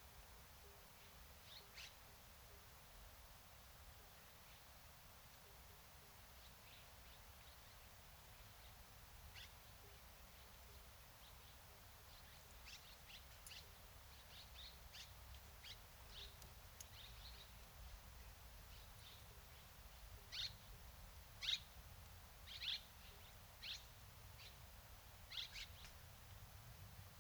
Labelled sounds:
Red-rumped Swallow (Cecropis daurica)
- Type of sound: flight call